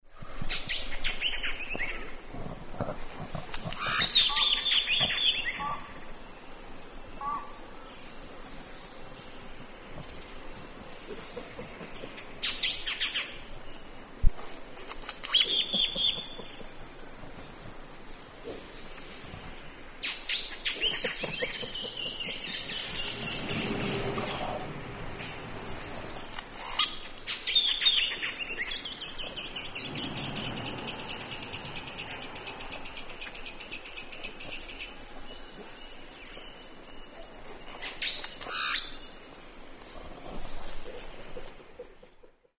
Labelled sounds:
Black-headed Saltator (Saltator atriceps)
- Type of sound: song
- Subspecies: atriceps
- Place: motagua valley, Guatemala
- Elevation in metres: 300
- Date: 2011-01-16 09:00
- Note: Dry tropical forest. River gallery